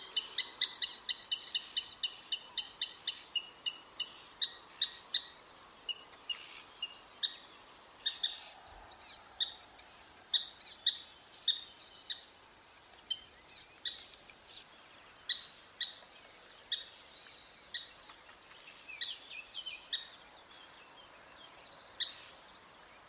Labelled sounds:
Water Rail (Rallus aquaticus)
- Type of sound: alarm call